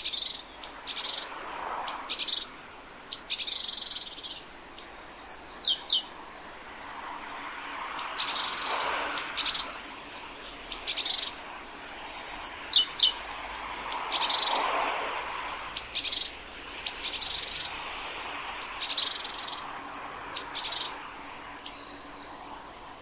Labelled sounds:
Great Tit (Parus major)
- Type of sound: call